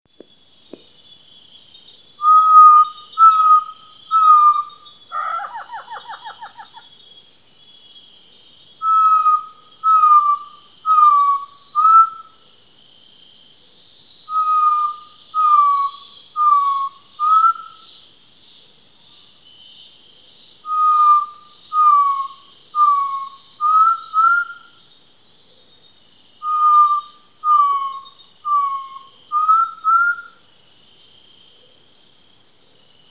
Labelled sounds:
Tawny-faced Quail (Rhynchortyx cinctus)
- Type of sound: call, song
- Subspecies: cinctus
- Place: Laguna del Lagarto Lodge, Boca Tapada, Alajuela, Costa Rica., Costa Rica
- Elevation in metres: 60
- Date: 2019-05-11 17:30